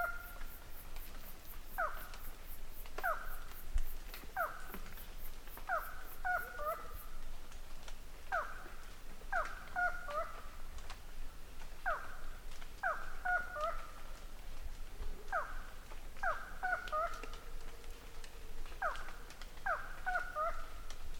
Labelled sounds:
Cryptic Forest Falcon (Micrastur mintoni)